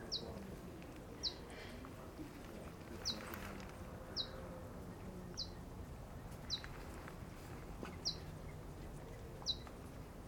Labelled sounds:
Rufous-collared Sparrow (Zonotrichia capensis)
- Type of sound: call
- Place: Bogotá, Cerro de Monserrate, Colombia
- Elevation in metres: 3200
- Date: 2016-12-09 16:30